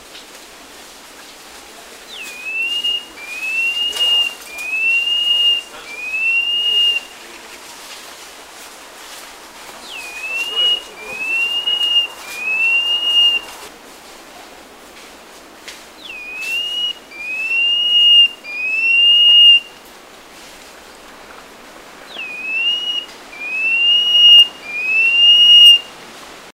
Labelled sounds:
Crossley's Vanga (Mystacornis crossleyi)
- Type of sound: song